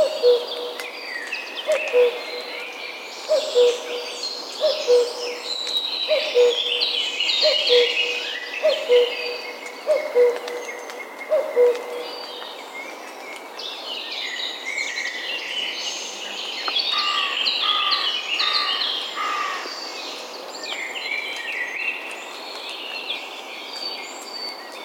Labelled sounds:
Common Cuckoo (Cuculus canorus)
- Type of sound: song